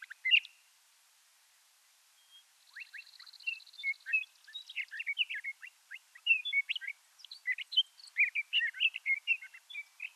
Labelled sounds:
Sage Thrasher (Oreoscoptes montanus)
- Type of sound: song